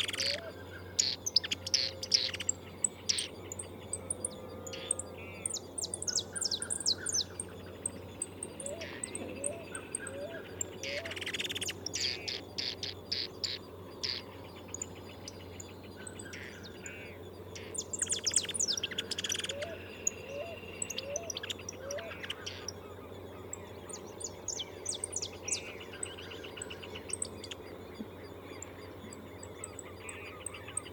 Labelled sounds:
Saffron Finch (Sicalis flaveola)